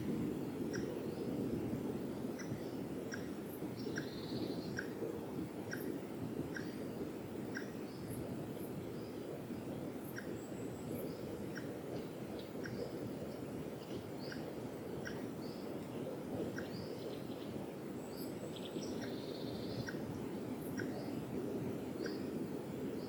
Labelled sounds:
Grey-headed Woodpecker (Picus canus)